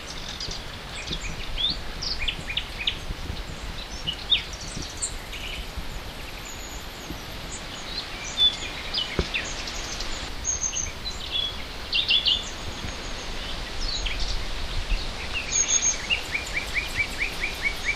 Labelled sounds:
Common Nightingale (Luscinia megarhynchos)
- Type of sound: song